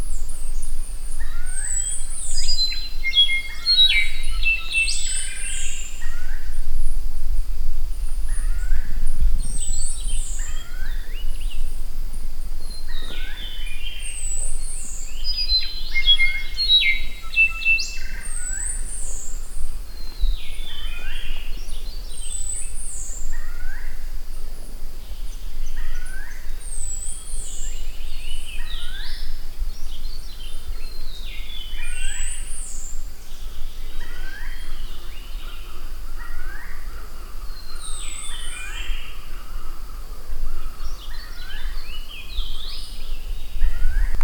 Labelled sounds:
Slate-colored Solitaire (Myadestes unicolor)
- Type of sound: song